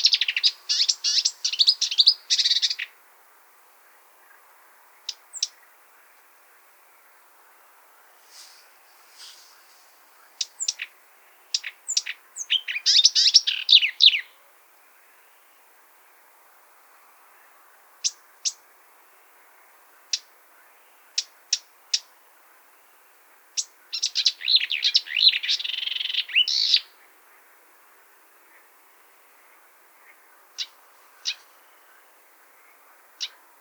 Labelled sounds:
Marsh Warbler (Acrocephalus palustris)